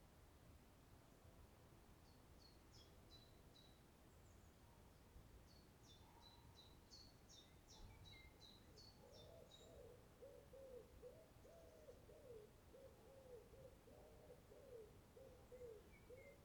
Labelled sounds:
Common Chiffchaff (Phylloscopus collybita)